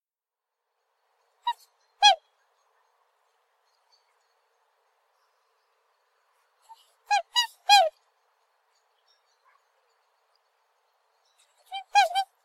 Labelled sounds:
Black Swan (Cygnus atratus)
- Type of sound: call
- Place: Grugapark Essen, Ruhrgebiet, Nordrhein-Westfalen, Germany
- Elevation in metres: 100
- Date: 2015-02-01 17:34